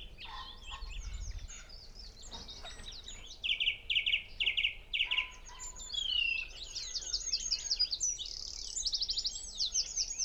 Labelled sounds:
Song Thrush (Turdus philomelos)
- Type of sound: song